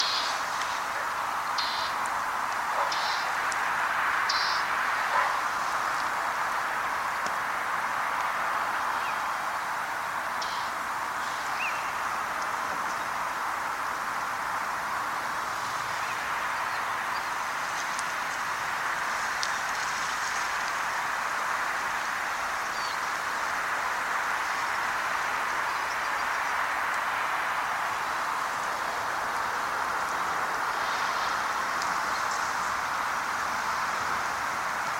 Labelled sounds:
Dartford Warbler (Curruca undata)
- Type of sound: call
- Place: Sítio de Cabanas, São Vicente, Braga, Braga, Portugal
- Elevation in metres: 150
- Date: 2023-12-31 12:07